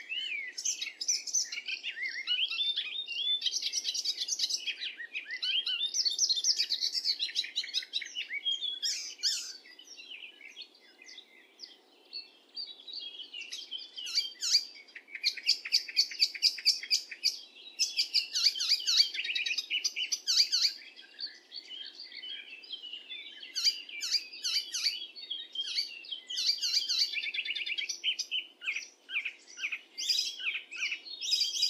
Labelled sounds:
Icterine Warbler (Hippolais icterina)
- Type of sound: song